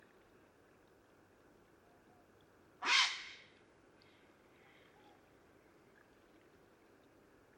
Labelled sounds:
Grey Heron (Ardea cinerea)
- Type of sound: nocturnal flight call
- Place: Saleen Creek, County Cork, Ireland
- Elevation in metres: 0
- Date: 2023-01-01 00:00